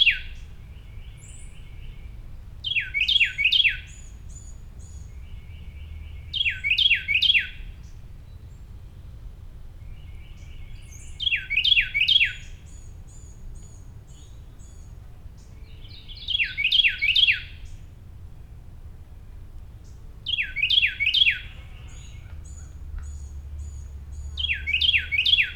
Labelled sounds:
Carolina Wren (Thryothorus ludovicianus)
- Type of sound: song